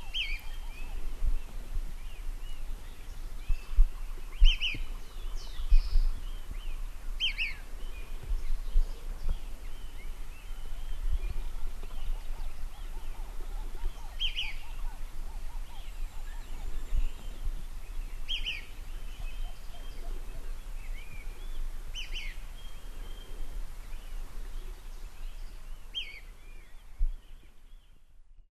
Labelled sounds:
Chilean Elaenia (Elaenia chilensis)
- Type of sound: song